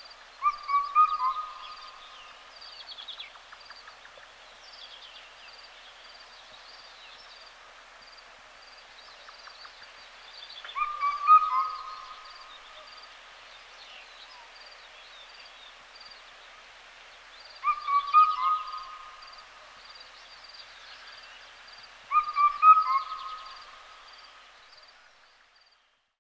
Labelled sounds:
Indian Cuckoo (Cuculus micropterus)
- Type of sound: song